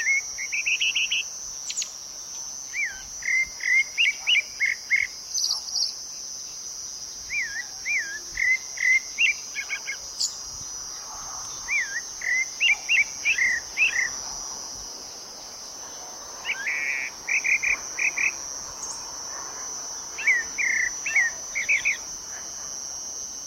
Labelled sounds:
Pale-breasted Thrush (Turdus leucomelas)